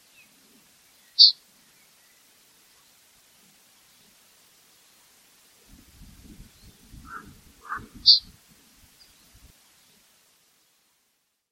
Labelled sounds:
Yellowhammer (Emberiza citrinella)
- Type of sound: call